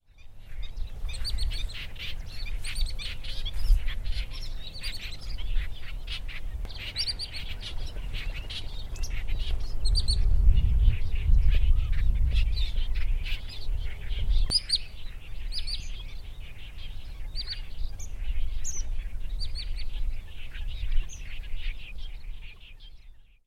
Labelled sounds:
Wood Sandpiper (Tringa glareola)
- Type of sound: call, flight call
- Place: Al Marfa, Al Gharbia, Abu Dhabi, United Arab Emirates
- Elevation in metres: 20
- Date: 2015-02-15 07:30
- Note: In this cut, three takes from a single bird flushing and flying around shallow pool